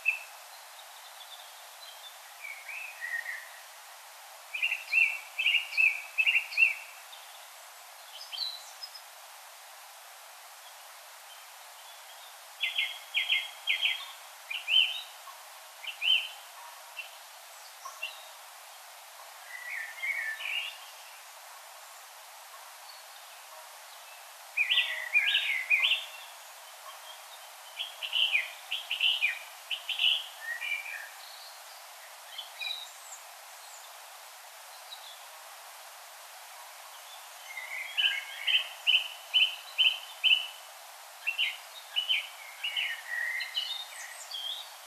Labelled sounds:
Song Thrush (Turdus philomelos)
- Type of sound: song